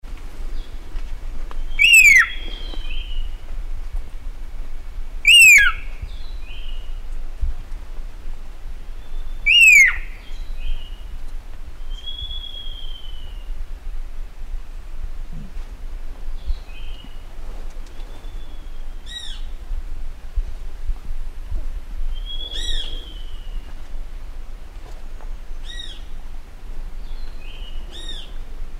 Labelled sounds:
Ocellated Tapaculo (Acropternis orthonyx)
- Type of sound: song
- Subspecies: infuscatus
- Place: Cordillera Guacamayos, Ecuador
- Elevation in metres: 2195
- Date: 2010-11-25 10:00